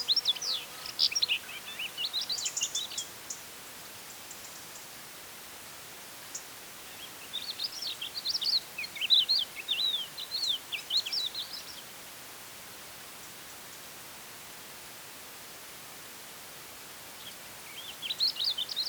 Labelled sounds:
Thekla's Lark (Galerida theklae)